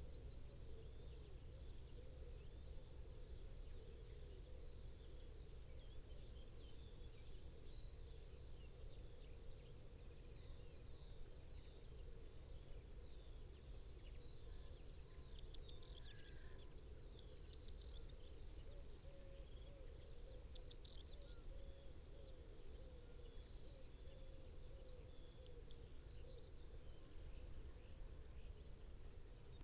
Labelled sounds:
Corn Bunting (Emberiza calandra)